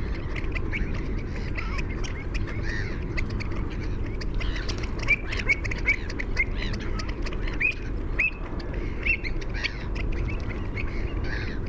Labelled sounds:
Pied Avocet (Recurvirostra avosetta)
- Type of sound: call